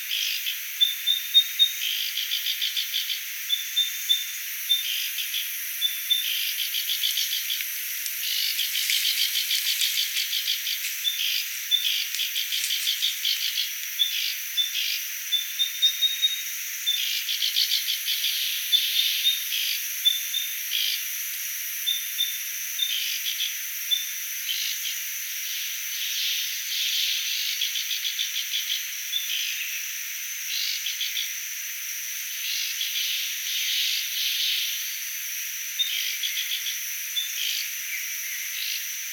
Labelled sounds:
Sharpe's Akalat (Sheppardia sharpei)
- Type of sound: alarm call